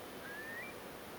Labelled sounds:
Eurasian Curlew (Numenius arquata)
- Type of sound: flight call, nocturnal flight call
- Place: Wijk bij Duurstede, Utrecht, Netherlands
- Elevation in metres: 4
- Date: 2019-03-29 03:53